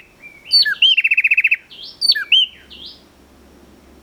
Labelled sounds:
Bar-winged Wood Wren (Henicorhina leucoptera)
- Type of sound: song
- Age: adult
- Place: Garcia Trail, Abra Patricia, Peru
- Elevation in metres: 1900
- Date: 2022-11-15 14:00